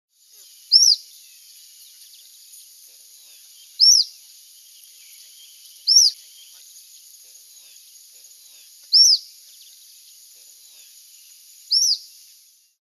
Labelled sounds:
Southern Scrub Flycatcher (Sublegatus modestus)
- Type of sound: song
- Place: Reserva El Bagual, Formosa, Argentina